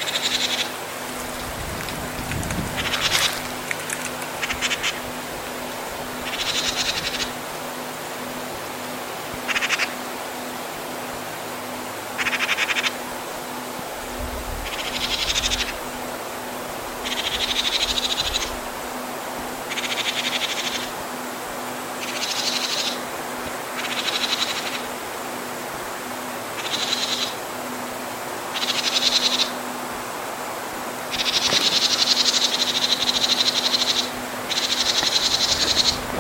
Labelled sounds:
House Wren (Troglodytes aedon)
- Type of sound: call